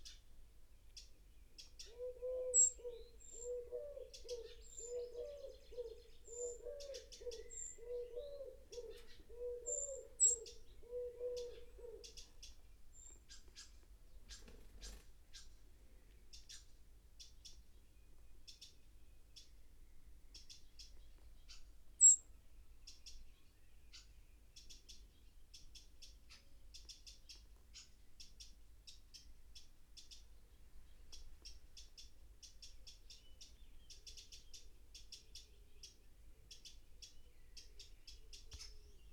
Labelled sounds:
Eurasian Wren (Troglodytes troglodytes)
- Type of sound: call